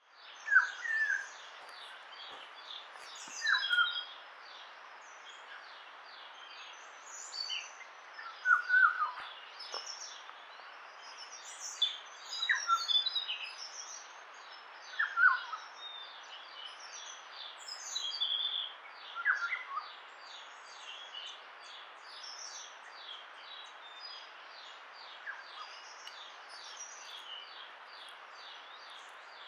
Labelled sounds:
Maroon Oriole (Oriolus traillii)
- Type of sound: song
- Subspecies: traillii
- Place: Nam Kat Yorla Pa (waterfall road), Oudomxay, Laos
- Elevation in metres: 800
- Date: 2021-03-08 08:00
- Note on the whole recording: Female or imm. male calling from high up in tree; local ssp. prob. nominate